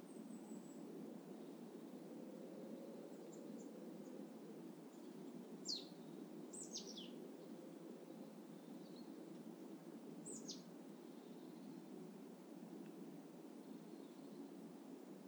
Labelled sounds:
Marsh Tit (Poecile palustris)